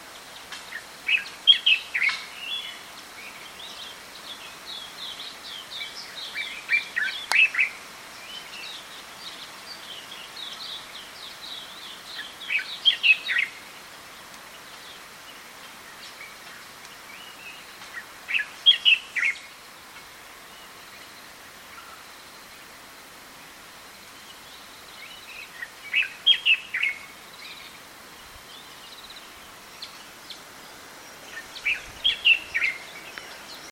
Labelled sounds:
African Red-eyed Bulbul (Pycnonotus nigricans)
- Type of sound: call
- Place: Graaff-Reinet, Western District, Eastern Cape, South Africa
- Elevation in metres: 750
- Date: 2017-11-30 09:30